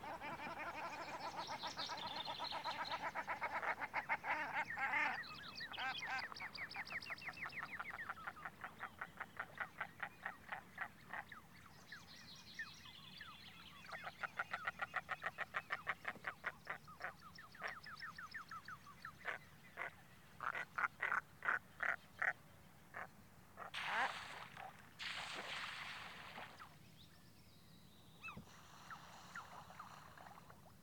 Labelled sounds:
Common Shelduck (Tadorna tadorna)
- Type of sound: call, flight call
- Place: Brissund, Gotland, Sweden
- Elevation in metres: 0
- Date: 2015-05-26 05:36